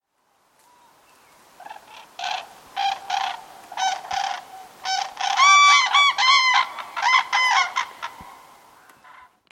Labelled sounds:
Common Crane (Grus grus)
- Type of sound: flight call
- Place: Diepholz (near Drebber), Niedersachsen, Germany
- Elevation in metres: 0
- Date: 2016-11-06 15:50